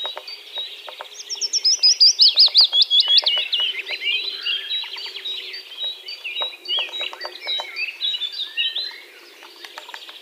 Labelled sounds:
Willow Warbler (Phylloscopus trochilus)
- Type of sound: song